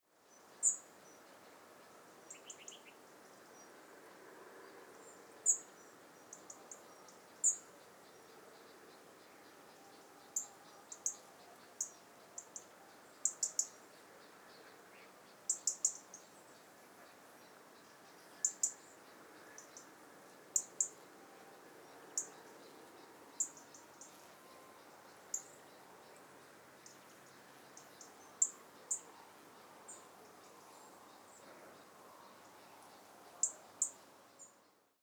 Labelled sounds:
European Robin (Erithacus rubecula)
- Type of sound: call
- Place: Yumurtalık Lagünleri Milli Parkı (Halep çamı ormanı), Adana, Turkey
- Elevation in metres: 0
- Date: 2020-12-13 11:45